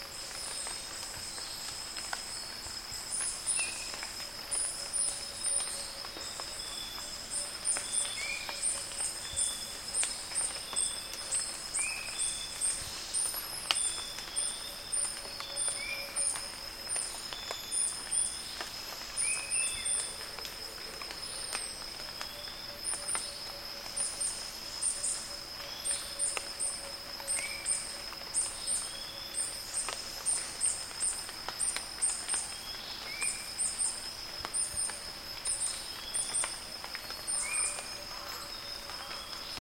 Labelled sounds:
Philippine Hanging Parrot (Loriculus philippensis)
- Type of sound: call
- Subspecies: apicalis
- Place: Mindanao; Zamboanga, Pasonanca Watershed Reserve, Cabonegro, Philippines
- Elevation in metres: 600
- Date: 2009-12-10
- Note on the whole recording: Previously published on AVoCet as AV10897. Certainty: slightly less than 100%. ID determined by: not specifically indicated; recordist normally sees birds recorded and indicates if any question. GPS: estimate from Google Earth